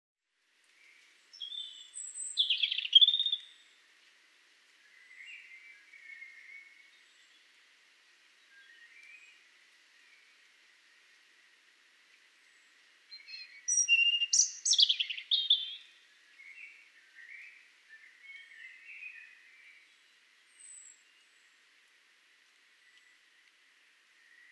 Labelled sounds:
European Robin (Erithacus rubecula)
- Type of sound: song
- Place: Madeira, Madeira, Portugal
- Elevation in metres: 850
- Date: 2017-06-03 10:15